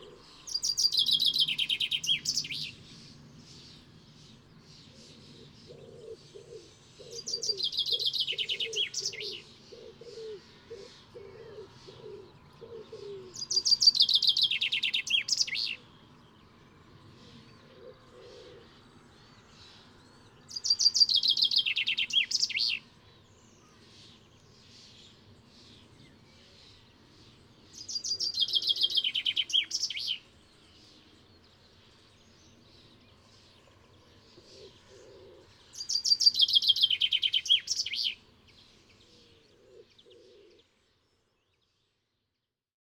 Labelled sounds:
Common Chaffinch (Fringilla coelebs)
- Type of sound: song